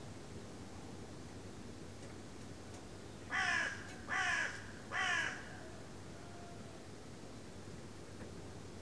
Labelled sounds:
Carrion Crow (Corvus corone)
- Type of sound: call, flight call
- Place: Arrondissement de la Rochelle (near Saint-Xandre), Charente-Maritime, Nouvelle-Aquitaine, France
- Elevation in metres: 20
- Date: 2023-08-06 06:21